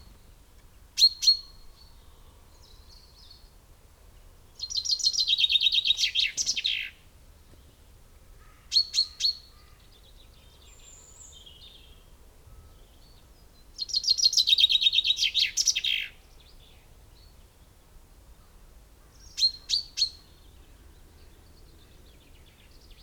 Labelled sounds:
Common Chaffinch (Fringilla coelebs)